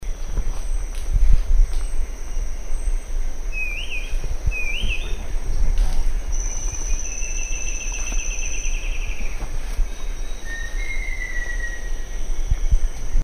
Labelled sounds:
Black-capped Becard (Pachyramphus marginatus)
- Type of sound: song
- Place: Pousada Rio Azul, PA, Brazil
- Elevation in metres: 240
- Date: 2007-10-05 06:50